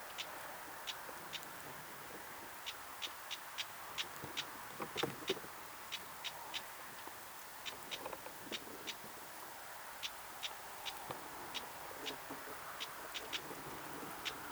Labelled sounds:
Booted Warbler (Iduna caligata)